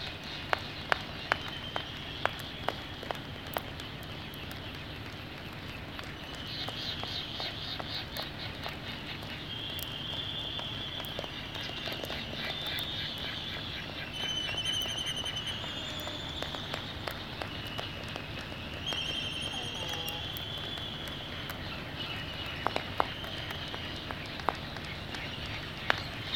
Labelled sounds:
Laysan Albatross (Phoebastria immutabilis)